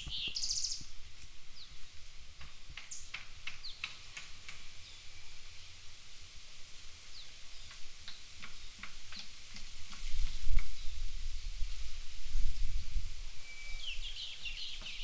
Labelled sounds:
American Redstart (Setophaga ruticilla)
- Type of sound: song
- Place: Hopeville, Toledo District, Belize
- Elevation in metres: 10
- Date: 2016-12-02 14:30
- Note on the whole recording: I never heard this bird singing before. Usually migratory birds are silent or jst make calls while wintering. Amplified recording